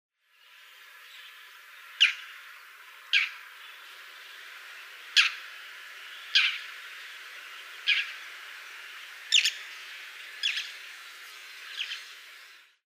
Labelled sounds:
Roseate Tern (Sterna dougallii)
- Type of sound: flight call
- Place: Marathon, Monroe, Florida, United States
- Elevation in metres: 0
- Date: 2013-06-12 09:21